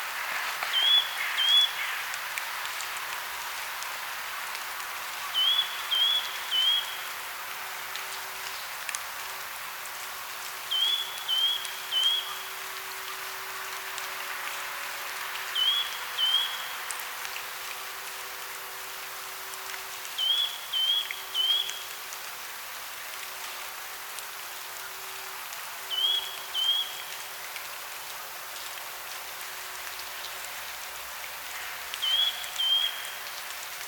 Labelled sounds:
Eurasian Nuthatch (Sitta europaea)
- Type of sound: call
- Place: Tuzla, Tuzla Canton, Federation of Bosnia and Herzegovina, Bosnia Herzegovina
- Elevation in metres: 300
- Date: 2022-01-15 10:00